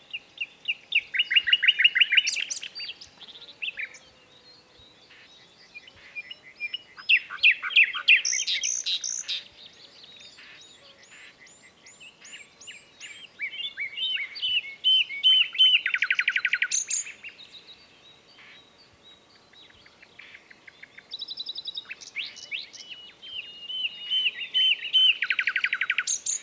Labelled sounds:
Common Nightingale (Luscinia megarhynchos)
- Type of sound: song